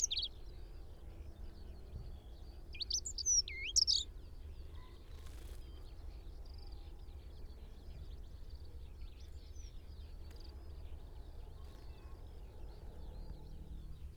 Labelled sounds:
Dunnock (Prunella modularis)
- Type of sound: song
- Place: Ryedale District (near West Heslerton), North Yorkshire, England, United Kingdom
- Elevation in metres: 170
- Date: 2017-04-07 07:47